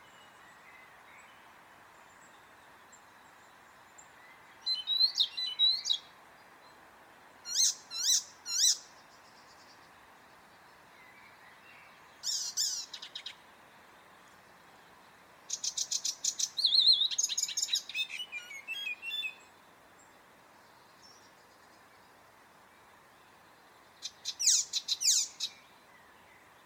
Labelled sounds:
Icterine Warbler (Hippolais icterina)
- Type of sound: song